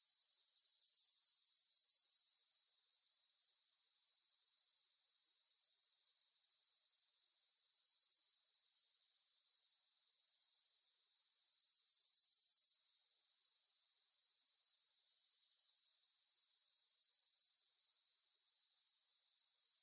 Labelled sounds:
Common Firecrest (Regulus ignicapilla)
- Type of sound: call